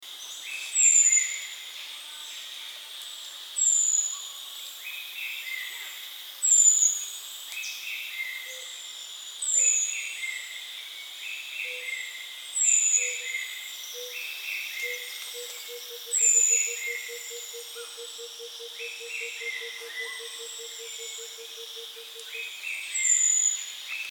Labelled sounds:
Loveridge's Sunbird (Cinnyris loveridgei)
- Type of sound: call
- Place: Uluguru Mts. Above Tegetero Mission, Tanzania
- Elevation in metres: 1350
- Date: 2017-10-12 10:10